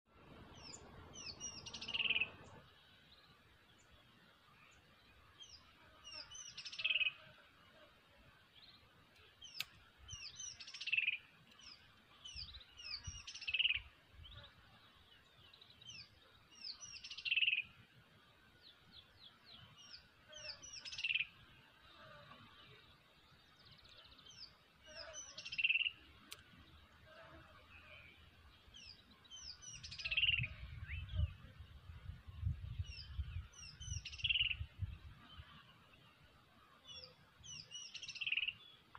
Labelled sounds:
Rattling Cisticola (Cisticola chiniana)
- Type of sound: song
- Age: adult
- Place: Mandegee farm, oloitoktok, Kenya
- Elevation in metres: 1500
- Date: 2020-12-06 11:10